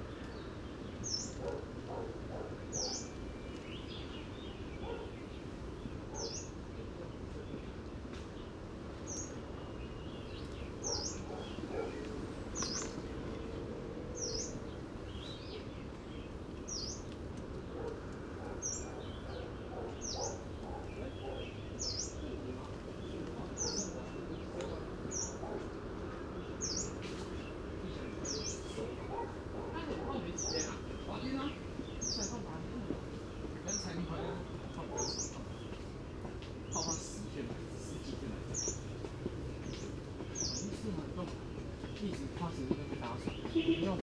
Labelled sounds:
Yellow-browed Warbler (Phylloscopus inornatus)
- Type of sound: call